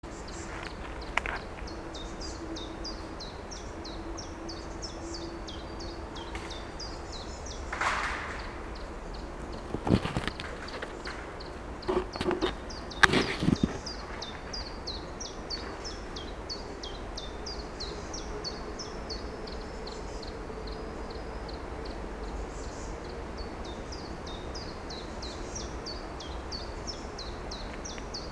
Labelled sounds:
Common Chiffchaff (Phylloscopus collybita)
- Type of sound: song
- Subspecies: abietinus
- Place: Cheboksary, gorod Cheboksary, Республика Чувашская - Чувашия, Russian Federation
- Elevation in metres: 190
- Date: 2018-06-22 08:30